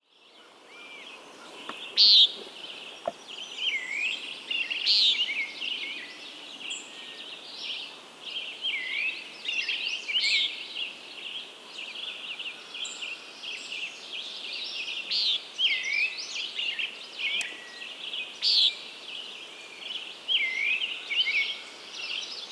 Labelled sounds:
Common Nighthawk (Chordeiles minor)
- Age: adult
- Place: Little River Road 1, E Of Rte 327, Albion Cross, Prince Edward Island, Canada
- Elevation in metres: 30
- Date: 2021-07-18 05:24